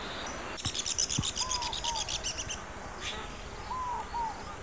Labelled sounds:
White-throated Swift (Aeronautes saxatalis)
- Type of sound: call
- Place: Cola de Caballo area, Nuevo Leon, Mexico
- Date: 2000-05-30 08:00
- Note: ID certainty 100%. (Archiv. tape 101 side B track 15 seq. A)